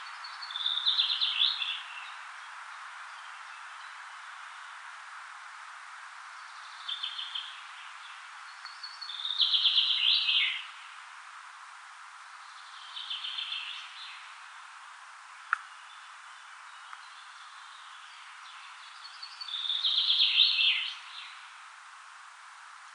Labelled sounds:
Common Chaffinch (Fringilla coelebs)
- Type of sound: song